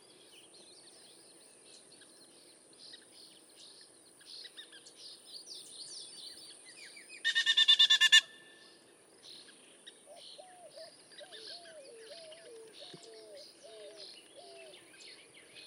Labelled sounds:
Great-tailed Grackle (Quiscalus mexicanus)